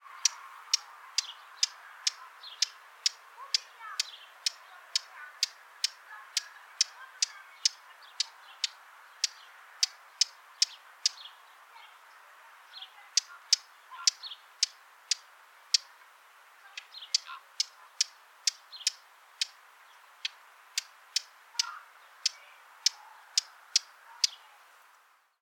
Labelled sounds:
Lesser Whitethroat (Curruca curruca)
- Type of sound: alarm call
- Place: Głogów (near Ruszowice), głogowski, Województwo dolnośląskie, Poland
- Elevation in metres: 100
- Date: 2022-06-26 16:45
- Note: garden in the city, near juv. outside the nest